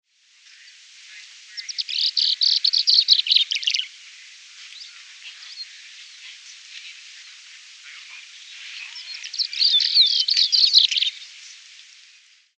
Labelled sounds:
Chilean Swallow (Tachycineta leucopyga)
- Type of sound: song
- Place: Cueva del Mylodon, XII Region, Chile
- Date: 1999-11-15